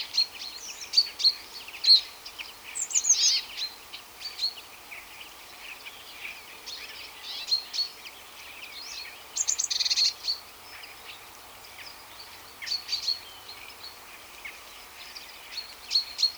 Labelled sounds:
Common Reed Bunting (Emberiza schoeniclus)
- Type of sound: flight call